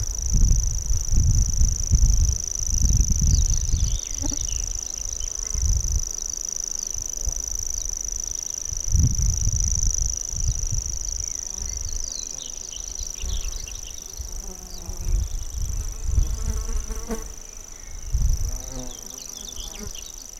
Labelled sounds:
Common Grasshopper Warbler (Locustella naevia)
- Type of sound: song
- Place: Gmina Leoncin (near Zamość), Kampinos NP, mazowieckie, Poland
- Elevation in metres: 70
- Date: 2017-06-15 08:30